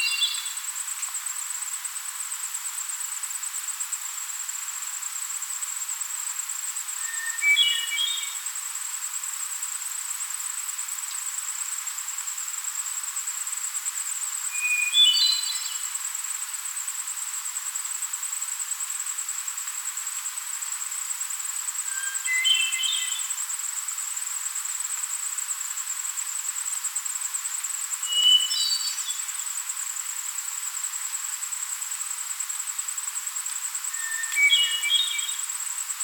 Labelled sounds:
Hermit Thrush (Catharus guttatus)
- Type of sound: song